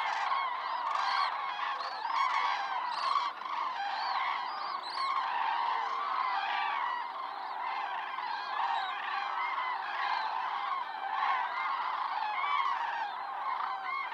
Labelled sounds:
Common Crane (Grus grus)